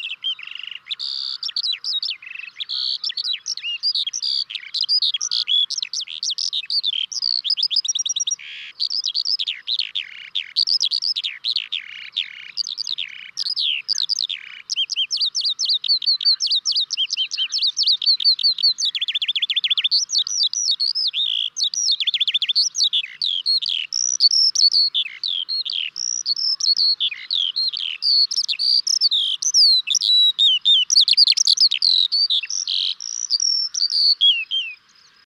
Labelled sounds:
Eurasian Skylark (Alauda arvensis)